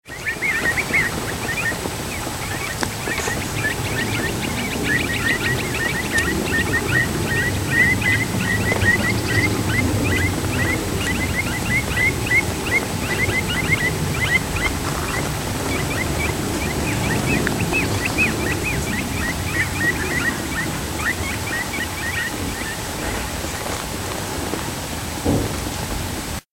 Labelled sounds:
Rufous-bellied Seedsnipe (Attagis gayi)
- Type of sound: flight call
- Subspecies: latreillii
- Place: Guagua Pichincha, Ecuador
- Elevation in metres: 4500
- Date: 2006-03-11
- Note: Before sunrise: the birds were not seen